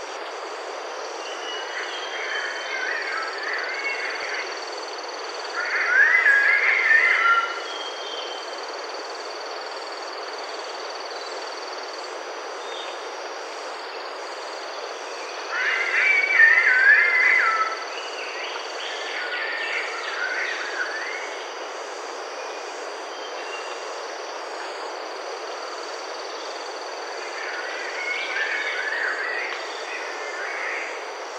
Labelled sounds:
Arfak Catbird (Ailuroedus arfakianus)
- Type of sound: song